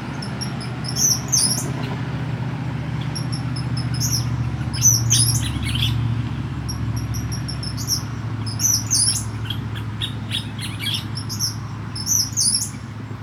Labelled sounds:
Eastern Kingbird (Tyrannus tyrannus)